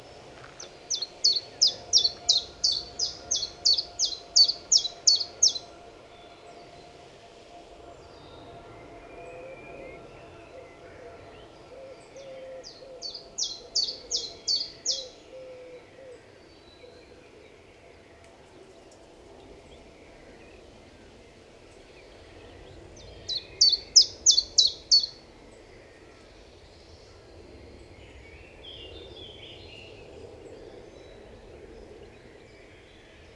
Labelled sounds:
Common Chiffchaff (Phylloscopus collybita)
- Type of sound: aberrant, song
- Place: Offenbach (near Langen (Hessen)), Darmstadt, Hessen, Germany
- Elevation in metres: 100
- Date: 2022-05-08 10:30
- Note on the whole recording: atypical song